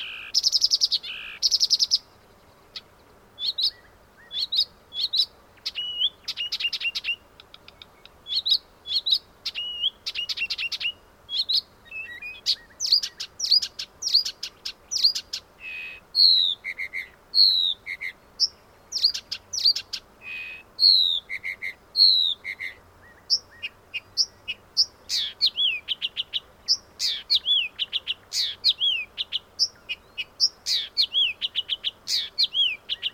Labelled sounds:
Blyth's Reed Warbler (Acrocephalus dumetorum)
- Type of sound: song